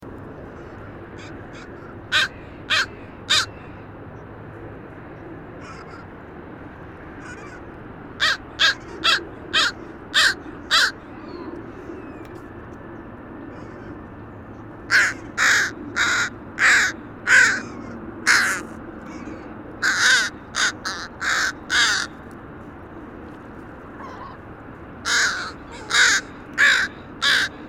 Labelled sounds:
American Crow (Corvus brachyrhynchos)
- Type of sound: call
- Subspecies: hesperis
- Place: Juanita Beach Park, King Co., Washington, United States
- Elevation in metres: 100
- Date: 2011-12-17 14:30